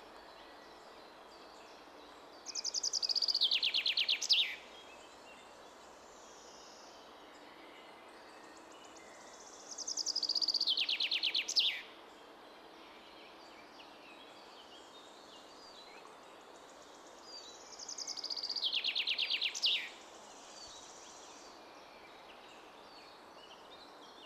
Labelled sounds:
Common Chaffinch (Fringilla coelebs)